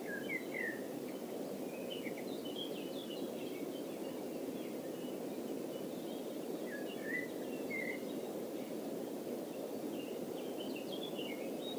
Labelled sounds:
Common Blackbird (Turdus merula)
- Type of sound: song